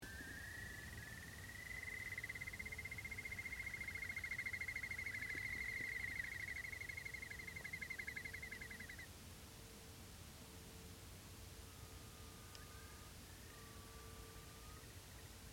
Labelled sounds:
Eurasian Whimbrel (Numenius phaeopus)
- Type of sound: song
- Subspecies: phaeopus
- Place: Halinga Parish, Pärnu County, Estonia
- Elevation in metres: 20
- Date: 2014-05-21 06:00
- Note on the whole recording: At least two birds duetting